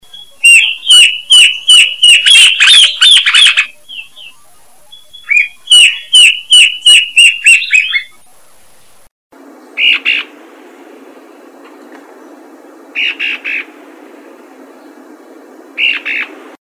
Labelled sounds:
Parker's Antbird (Cercomacroides parkeri)
- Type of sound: Song, Duet and Calls
- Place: Antioquia, Colombia
- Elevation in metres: 1500
- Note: Two cuts pasted: song + calls